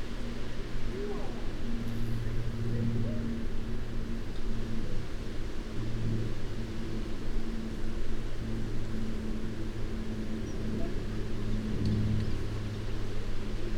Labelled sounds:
Common Chiffchaff (Phylloscopus collybita)
- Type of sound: song